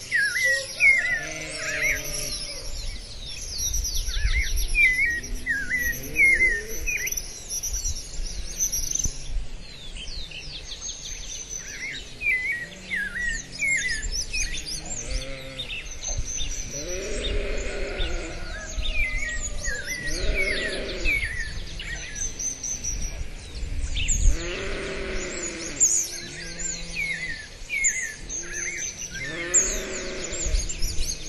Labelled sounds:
White-necked Thrush (Turdus albicollis)
- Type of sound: song